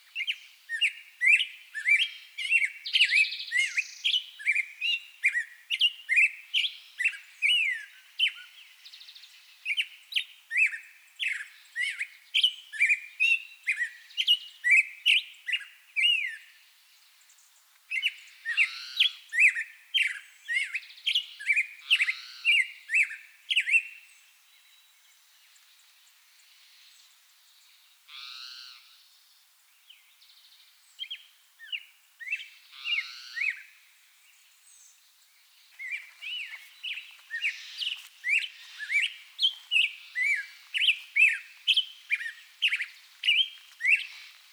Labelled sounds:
Black-headed Grosbeak (Pheucticus melanocephalus)
- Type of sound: dawn song